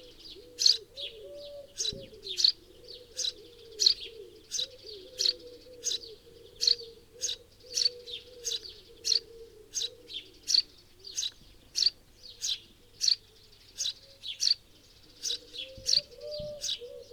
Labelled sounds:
Eurasian Tree Sparrow (Passer montanus)
- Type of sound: call